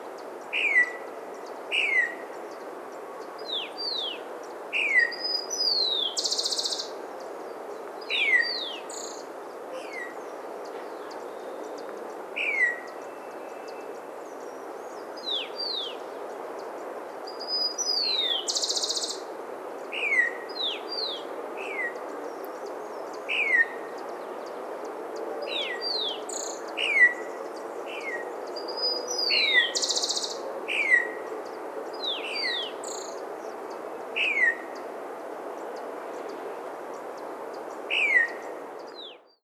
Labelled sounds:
Venezuelan Troupial (Icterus icterus)
- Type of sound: call
- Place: Bogotá, Jardin Botanico Jose Celestino Mutis, Colombia
- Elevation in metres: 2600
- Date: 2018-07-03 08:00